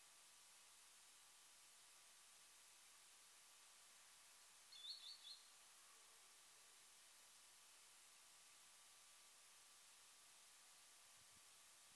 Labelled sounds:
Green Sandpiper (Tringa ochropus)
- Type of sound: nocturnal flight call
- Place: Garraf (near Vilanova i la Geltrú), Barcelona, Catalunya, Spain
- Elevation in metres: 20
- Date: 2020-03-15 04:00